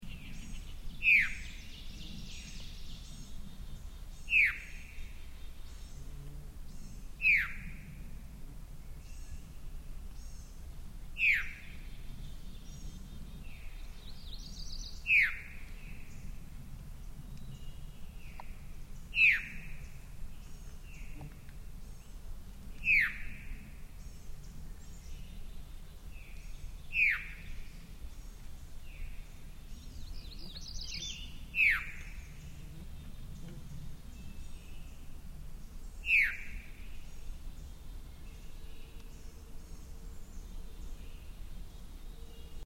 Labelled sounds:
Veery (Catharus fuscescens)
- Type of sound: call
- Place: Pumpkin Hill Road, Chaplin, Windham County, Connecticut, United States
- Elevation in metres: 200
- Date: 2014-05-08 19:30
- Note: Bird was calling deep in deciduous woodland, flew in to recorded song and called from 5 meters away atop a stone wall. Natural recording